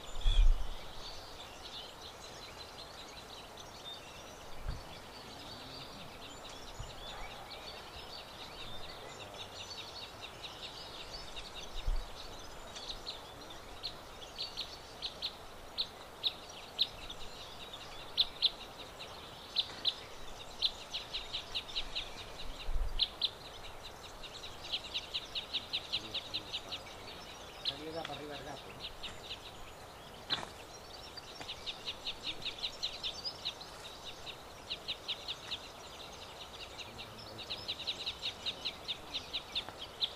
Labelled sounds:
Red Crossbill (Loxia curvirostra)